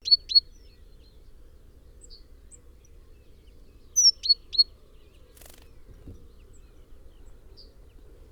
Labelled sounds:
Great Tit (Parus major)
- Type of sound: call
- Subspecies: newtoni
- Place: Ryedale District (near Helperthorpe), North Yorkshire, England, United Kingdom
- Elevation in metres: 80
- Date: 2018-04-21 04:15